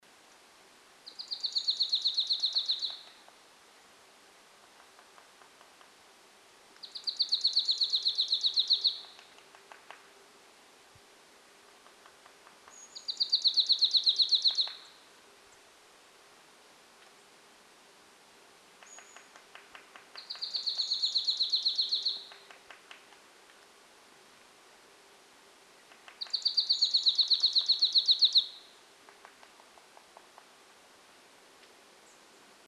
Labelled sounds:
Marsh Tit (Poecile palustris)
- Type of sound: song
- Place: Tula region, Upa river, Russian Federation
- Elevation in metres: 200
- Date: 2009-03-15 14:00